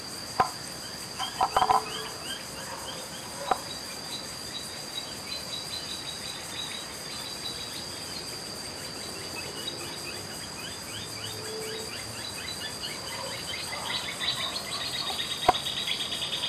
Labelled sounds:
Planalto Woodcreeper (Dendrocolaptes platyrostris)
- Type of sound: song
- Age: adult
- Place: Setor Samambaia, mata seca, perto da UFG-Agronomia, Goiânia-Goiás, Brazil
- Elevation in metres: 750
- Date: 2022-01-24 6:52